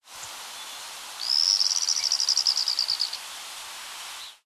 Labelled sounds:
White-tipped Swift (Aeronautes montivagus)
- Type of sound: call
- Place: Abra Patricia road, San Martín, Peru
- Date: 2007-12-30 08:00
- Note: ID certainty 100%. (Archiv. tape 523 side A track 185 seq. A)